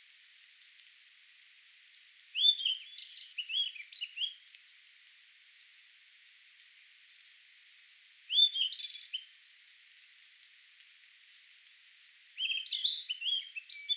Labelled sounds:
Green-backed Flycatcher (Ficedula elisae)
- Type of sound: song